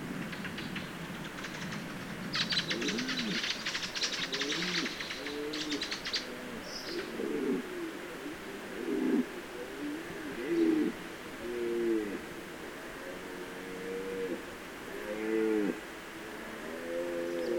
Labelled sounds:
Ring Ouzel (Turdus torquatus)
- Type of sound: call